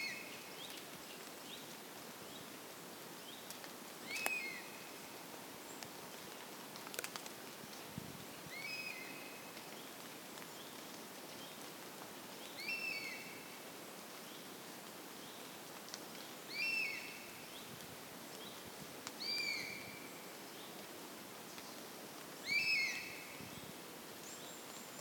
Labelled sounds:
European Honey Buzzard (Pernis apivorus)
- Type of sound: call